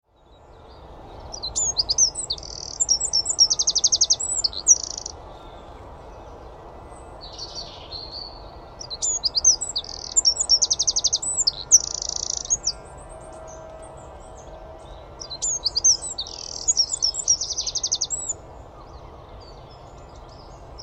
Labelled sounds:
Eurasian Wren (Troglodytes troglodytes)
- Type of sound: song
- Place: Touza das Aceñas, O Carreirón, Arousa, Pontevedra, Galicia, Spain
- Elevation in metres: 0
- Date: 2023-02-04 13:30